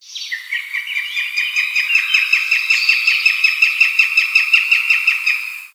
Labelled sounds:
Northern Goshawk (Accipiter gentilis)
- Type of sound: call
- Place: Riesewohld, Dithmarschen, Schleswig-Holstein, Germany
- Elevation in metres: 33
- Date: 2008-03-16 07:19